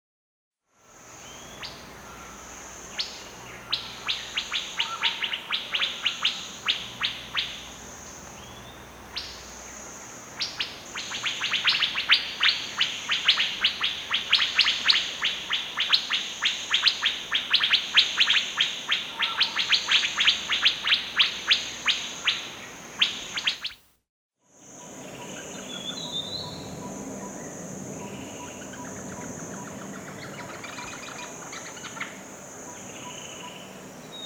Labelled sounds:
Joyful Greenbul (Chlorocichla laetissima)
- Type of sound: song
- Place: Kakamega Forest Reserve, Kenya
- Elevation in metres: 1600
- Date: 1990-11-26 10:30